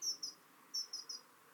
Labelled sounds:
Dunnock (Prunella modularis)
- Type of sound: call
- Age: adult
- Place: Tréflez, Finistère, Bretagne, France
- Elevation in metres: 0
- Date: 2021-01-08 12:03
- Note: Call hear in a hedge of Ligustrum vulgare at the border of a path